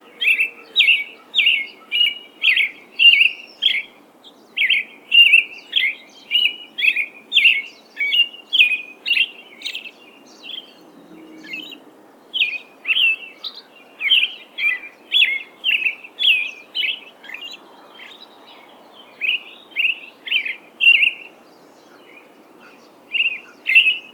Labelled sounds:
American Robin (Turdus migratorius)
- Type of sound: song
- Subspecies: propinquus
- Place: Logan, Cache County, Utah, United States
- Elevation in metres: 1400
- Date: 2012-03-31 9:07